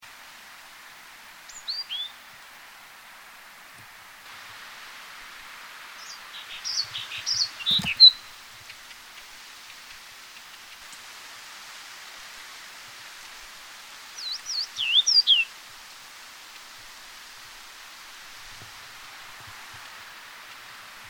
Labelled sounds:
Large-billed Reed Warbler (Acrocephalus orinus)
- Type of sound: song
- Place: Eshkashem, Ishkashim, Badakhshan, Tajikistan
- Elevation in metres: 2500
- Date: 2014-06-08 15:00